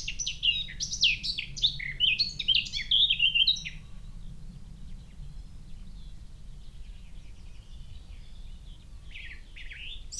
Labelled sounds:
Eurasian Blackcap (Sylvia atricapilla)
- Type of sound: song